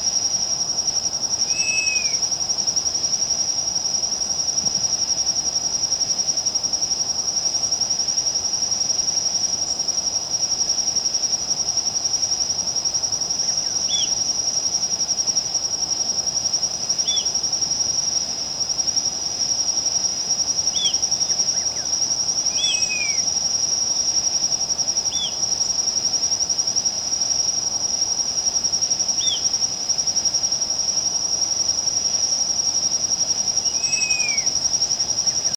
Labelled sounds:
Scaled Fruiteater (Ampelioides tschudii)
- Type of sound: song